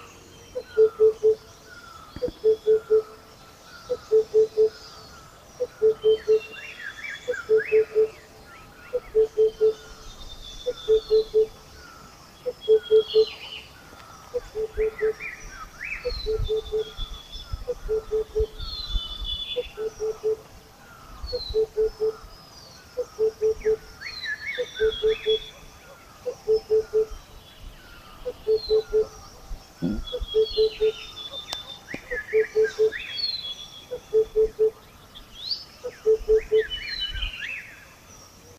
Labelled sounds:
Himalayan Cuckoo (Cuculus saturatus)